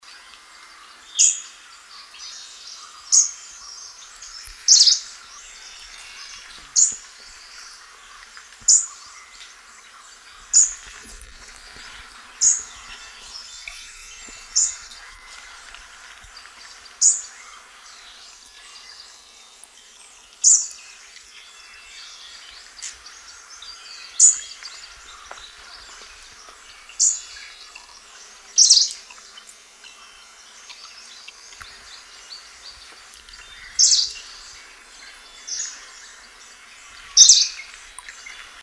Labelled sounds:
Green Warbler (Phylloscopus nitidus)
- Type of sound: call
- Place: Gudi, Salcet, India
- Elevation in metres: 10
- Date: 2015-12-13 07:30